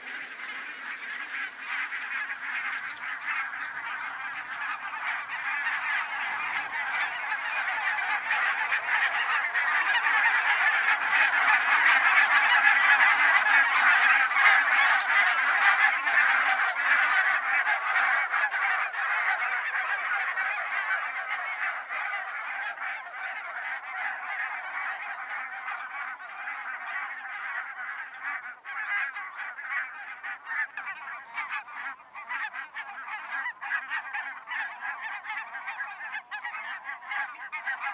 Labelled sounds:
Barnacle Goose (Branta leucopsis)
- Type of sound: flight call
- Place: Hensies, Hainaut, Région wallonne, Belgium
- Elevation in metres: 20
- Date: 2016-02-11 09:00